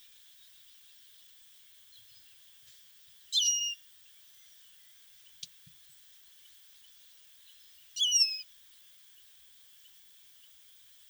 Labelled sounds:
Lesser Goldfinch (Spinus psaltria)
- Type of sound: call